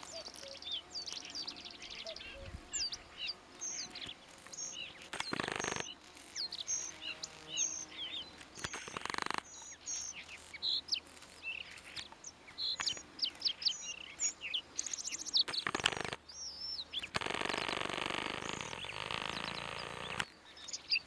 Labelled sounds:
Bluethroat (Luscinia svecica)
- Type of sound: song